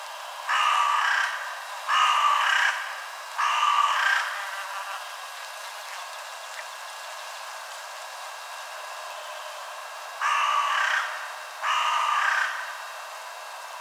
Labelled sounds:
Carrion Crow (Corvus corone)
- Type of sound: call
- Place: Baikal Ringing Station, Tankhoy, Irkutsk, Russian Federation
- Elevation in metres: 440
- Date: 2018-06-08 11:32